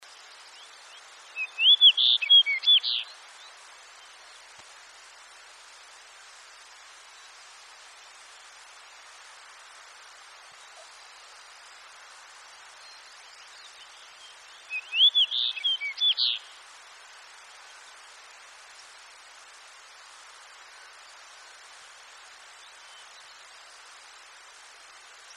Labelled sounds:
Red Fox Sparrow (Passerella iliaca)
- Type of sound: song
- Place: Hogan Creek - Station 3, Denali National Park, AK, United States
- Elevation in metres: 888
- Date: 2012-06-07 12:49